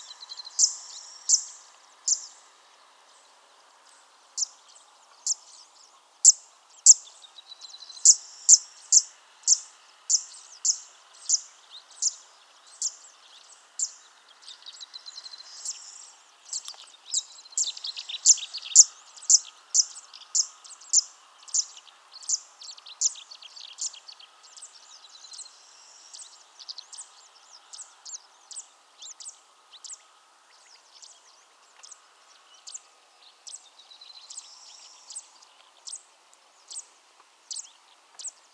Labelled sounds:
Zitting Cisticola (Cisticola juncidis)
- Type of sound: song